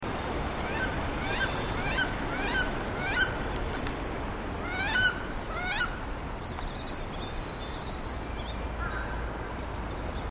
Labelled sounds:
Wood Duck (Aix sponsa)
- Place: Huntingdon Valley, PA, United States
- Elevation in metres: 50
- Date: 2009-03-26
- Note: female and male calls in flight